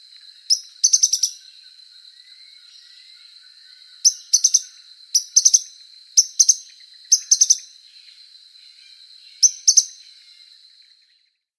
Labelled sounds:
Yellow-lored Tody-Flycatcher (Todirostrum poliocephalum)
- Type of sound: song
- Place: Reserva Ecológica de Guapi Açu (REGUA), RJ, Brazil
- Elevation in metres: 30
- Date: 2015-08-22 07:00